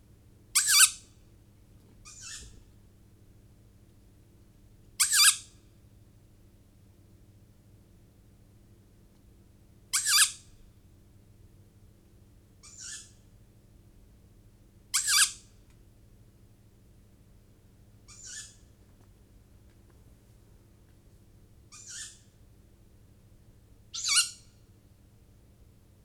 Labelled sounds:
Tawny Owl (Strix aluco)
- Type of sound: begging call